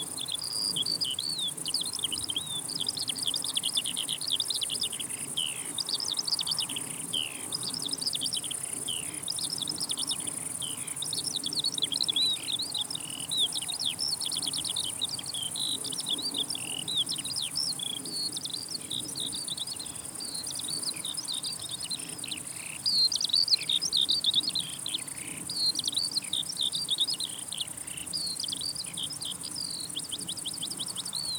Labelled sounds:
Eurasian Skylark (Alauda arvensis)
- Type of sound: song